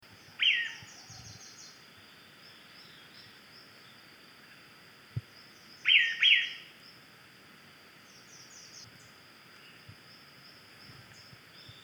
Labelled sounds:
Yungas Manakin (Chiroxiphia boliviana)
- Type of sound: song
- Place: Upper Chocolatillo river, Bahuaja Sonene National Park, Puno Region, Peru
- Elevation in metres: 1100
- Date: 2013-06-15 06:00